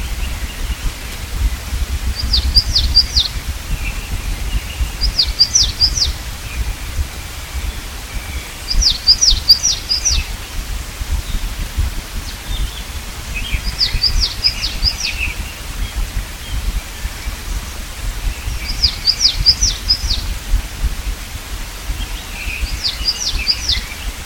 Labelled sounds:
Marsh Tit (Poecile palustris)
- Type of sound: song